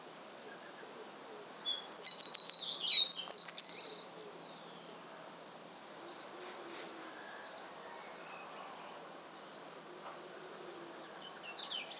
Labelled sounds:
Eurasian Wren (Troglodytes troglodytes)
- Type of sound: song
- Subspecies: indigenus
- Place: Knott End-on-Sea, Fylde, Lancashire, England, United Kingdom
- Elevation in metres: 0
- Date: 2017-05-10 06:32